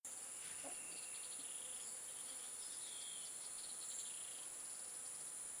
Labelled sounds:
Chattering Cisticola (Cisticola anonymus)
- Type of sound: call, song
- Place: Lobeke National park, Petite Savana, platform, Cameroon
- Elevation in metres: 420
- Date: 2019-03-14 10:00